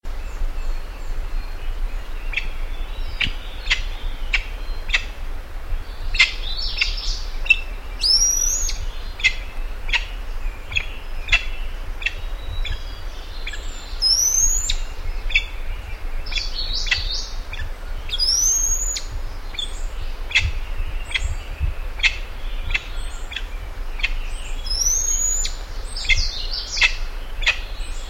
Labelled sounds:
Golden Pheasant (Chrysolophus pictus)
- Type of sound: female alarm call with chicks
- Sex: female
- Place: Hunan province, Ba Da Gong Shan, China
- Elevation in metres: 1600
- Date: 2010-06-04